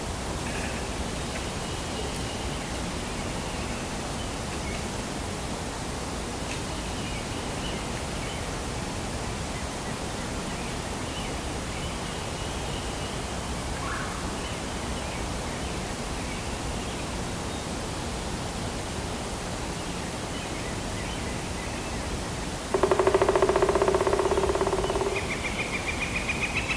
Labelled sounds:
Pileated Woodpecker (Dryocopus pileatus)